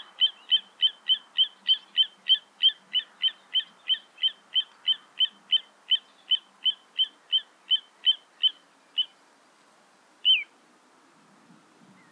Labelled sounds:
Little Ringed Plover (Charadrius dubius)